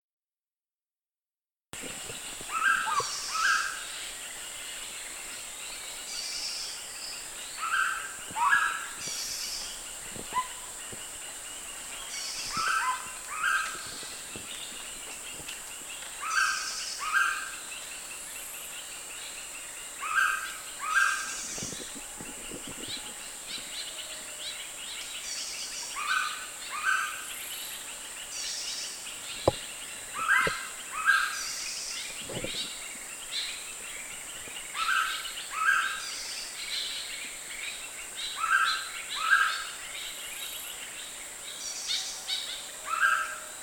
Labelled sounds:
Blue-winged Pitta (Pitta moluccensis)
- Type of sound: call
- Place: Kaeng Krachan National Park, Phetchaburi, Thailand
- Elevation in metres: 440
- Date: 2022-07-04 10:00
- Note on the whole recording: Recorded with my ZOOM H5 Handy Recorder. High Pass Filter applied with Audacity Did not see the bird until it flew over the road. Then the bird started to call again, but this time closer, listen to recording XC736178